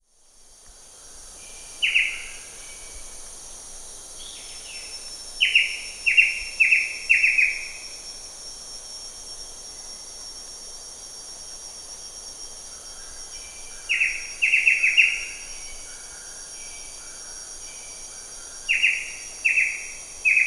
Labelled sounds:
Greater Racket-tailed Drongo (Dicrurus paradiseus)
- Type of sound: song
- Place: Danum Valley, Sabah, Borneo, Malaysia
- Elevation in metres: 300